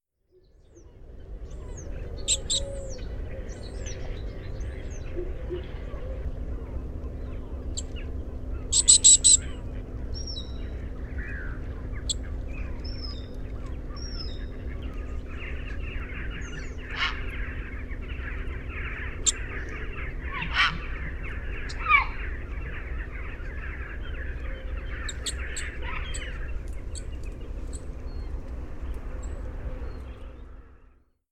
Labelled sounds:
Goldcrest (Regulus regulus)
- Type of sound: aberrant, call
- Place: Estany d'Ivars-Vilasana, El Pla d'Urgell, Catalunya, Spain
- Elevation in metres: 240
- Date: 2020-01-18 9:06
- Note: An aberrant call - extremely hoarse sounding. Surely down to an internal deformity or underlying health issue